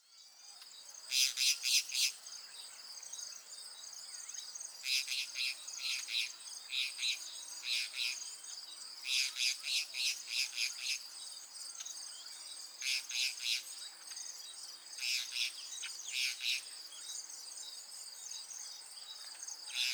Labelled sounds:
Yellow-billed Shrike (Corvinella corvina)
- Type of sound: call, song
- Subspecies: corvina
- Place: Lagune de Somone (Nguekokhe), Senegal
- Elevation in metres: 0
- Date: 2017-10-10 07:30